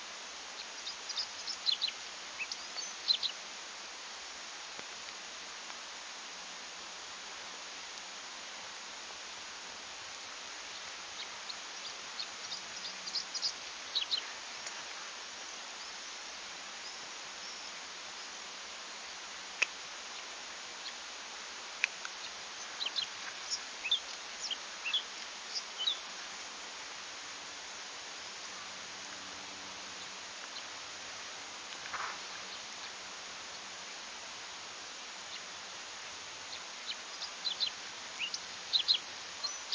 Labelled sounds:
Bluethroat (Luscinia svecica)
- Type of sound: song